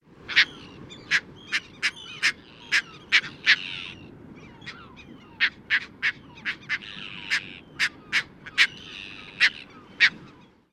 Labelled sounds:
Caspian Tern (Hydroprogne caspia)
- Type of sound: alarm call
- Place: Uusikaupunki, Southwest Finland, Finland
- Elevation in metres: 10
- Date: 2011-06-17 07:00